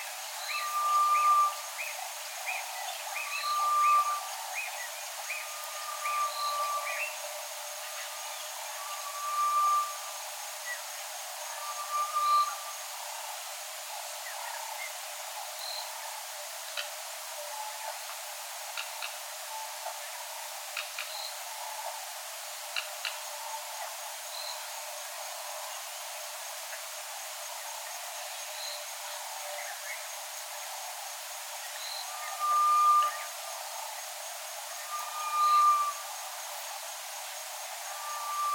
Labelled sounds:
Grey-headed Bushshrike (Malaconotus blanchoti)
- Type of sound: call